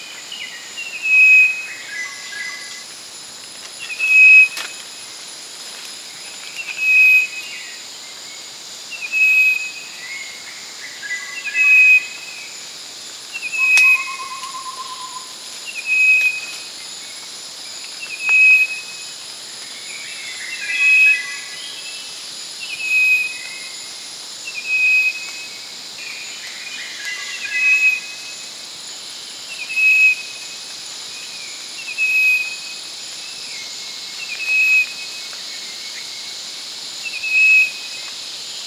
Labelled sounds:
Striped Wren-Babbler (Kenopia striata)
- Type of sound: song
- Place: Sandakan District (near Sandakan), Bahagian Sandakan, Sabah, Malaysia
- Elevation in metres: 40
- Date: 1982-12-04 09:00